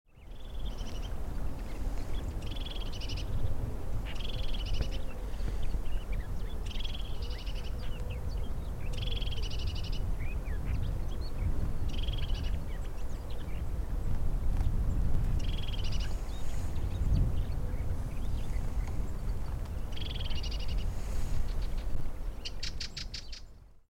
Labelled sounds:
European Crested Tit (Lophophanes cristatus)
- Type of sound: call, song
- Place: Spain sierra de Andujar, La Lancha (Andalucia), Spain
- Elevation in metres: 420
- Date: 2013-02-05